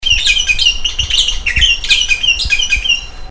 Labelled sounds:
Colombian Mountain Grackle (Macroagelaius subalaris)
- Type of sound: song
- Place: Soata (Reserva de Aves para Amazilia castaneiventris y Macroagelaius), Colombia
- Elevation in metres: 2800
- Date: 2008-11-02 08:00